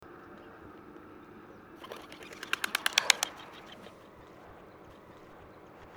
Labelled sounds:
White-collared Pigeon (Columba albitorques)
- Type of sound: wing clap
- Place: Sululta Plains, Ethiopia
- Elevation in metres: 2600
- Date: 2014-12-19 08:00
- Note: wing clap from a single bird flushing from the side of a small stream through agricultural fields and grasslands